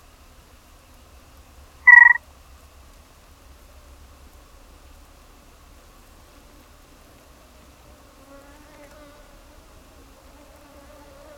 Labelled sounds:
Swinhoe's Rail (Coturnicops exquisitus)
- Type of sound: song